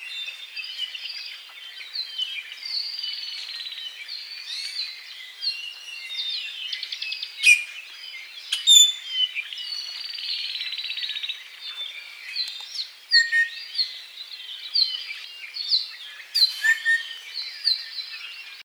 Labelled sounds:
Iiwi (Drepanis coccinea)